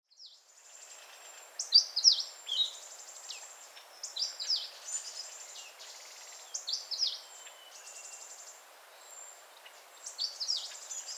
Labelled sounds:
Blue-winged Minla (Actinodura cyanouroptera)
- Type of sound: call
- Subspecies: wingatei
- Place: Wu Wei Temple, Dali, Yunnan, China
- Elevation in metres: 2300
- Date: 2021-07-18 11:30